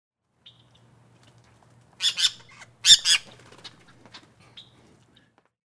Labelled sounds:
Great Kiskadee (Pitangus sulphuratus)
- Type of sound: flight call
- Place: Salineno, Starr Co., TX, United States
- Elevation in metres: 60
- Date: 2017-12-16 14:10
- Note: at bird feeders, stole food in flight from Golden-fronted Woodpecker